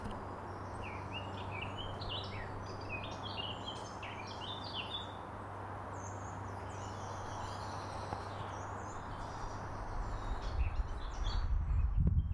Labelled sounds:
Eurasian Blackcap (Sylvia atricapilla)
- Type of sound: song
- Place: Kerry Pike, Mount Desert, Cork, County Cork, Ireland
- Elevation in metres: 40
- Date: 2017-04-08 16:00